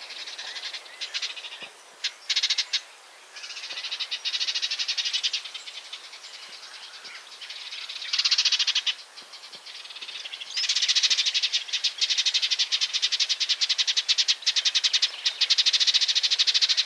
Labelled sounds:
Melodious Warbler (Hippolais polyglotta)
- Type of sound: alarm call